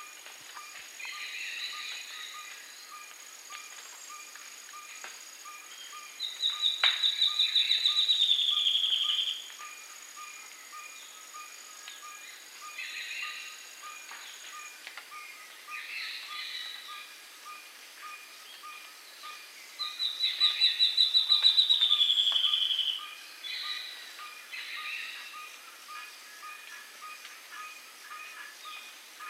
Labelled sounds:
Rufous-faced Antbird (Myrmelastes rufifacies)
- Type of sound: song